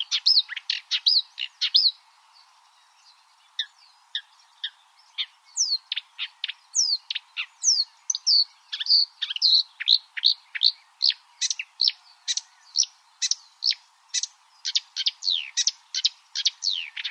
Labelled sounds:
Marsh Warbler (Acrocephalus palustris)
- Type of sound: song